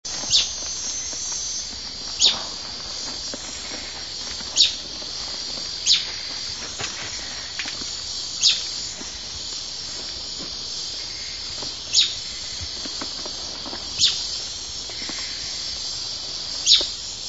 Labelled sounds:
Black-faced Antbird (Myrmoborus myotherinus)
- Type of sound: call
- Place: La Selva Lodge, Sucumbios/Napo, Ecuador
- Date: 1990-07-26